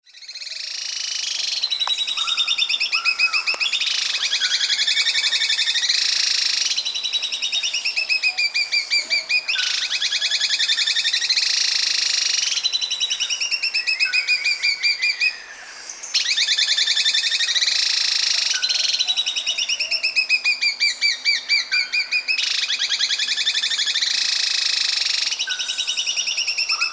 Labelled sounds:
Rufous-breasted Leaftosser (Sclerurus scansor)
- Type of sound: canto
- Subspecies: scansor
- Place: Mata dos Caetés, Brazil
- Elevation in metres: 940
- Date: 2019-11-01 06:35